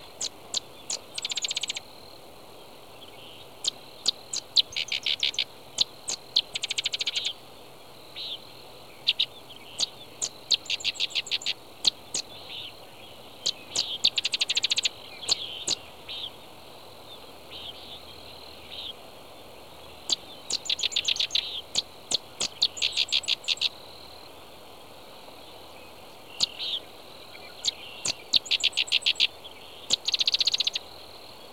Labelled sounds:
Sedge Wren (Cistothorus stellaris)
- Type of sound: song